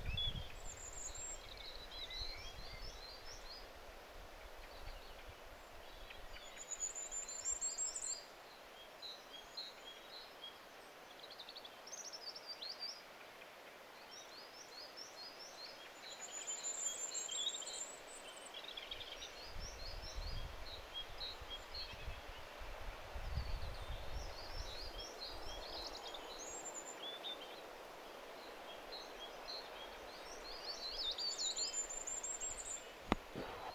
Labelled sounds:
Common Firecrest (Regulus ignicapilla)
- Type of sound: song